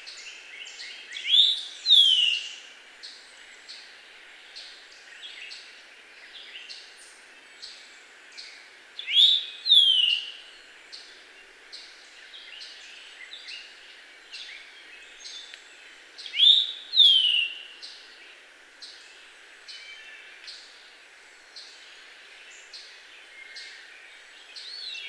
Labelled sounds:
Eastern Towhee (Pipilo erythrophthalmus)
- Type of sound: song